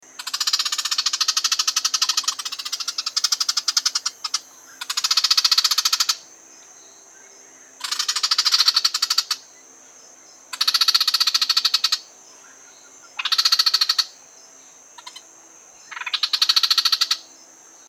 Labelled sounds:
Buff-breasted Wren (Cantorchilus leucotis)
- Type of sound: call
- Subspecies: galbraithii
- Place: Arusa area, Panama
- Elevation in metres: 30
- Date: 2016-12-17